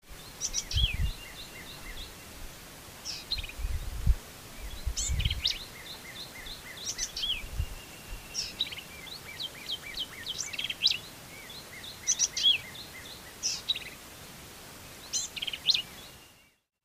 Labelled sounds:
Black-capped Vireo (Vireo atricapilla)
- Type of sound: song
- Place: Kerr WMA, Kerr Co, TX, United States